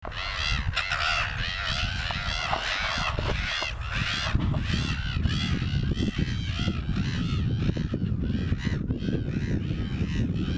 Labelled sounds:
Grey-headed Gull (Chroicocephalus cirrocephalus)
- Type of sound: call
- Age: adult
- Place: Dam on Church str intersection, Kringpad rd, Bloemfontein, Free State, South Africa
- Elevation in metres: 1400
- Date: 2021-09-05 08:00